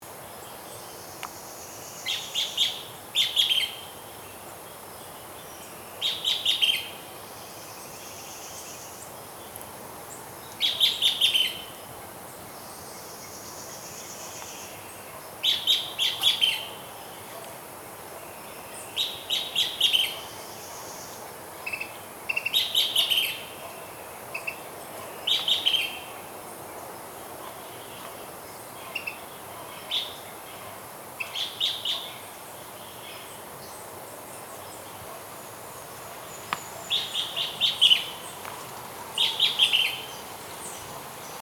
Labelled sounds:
Loggerhead Kingbird (Tyrannus caudifasciatus)
- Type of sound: dawn song, song
- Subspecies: jamaicensis
- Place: Hotel Mockingbird Hill, Drapers, Portland Parish, Jamaica
- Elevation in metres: 130
- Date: 2024-02-09 06:30
- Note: About 20m away on forested grounds of hotel